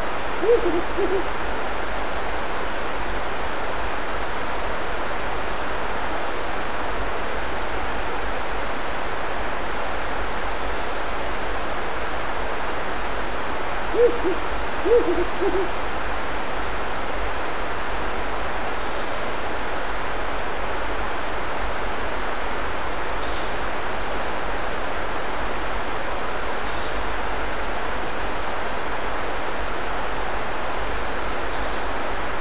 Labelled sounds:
African Wood Owl (Strix woodfordii)
- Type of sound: call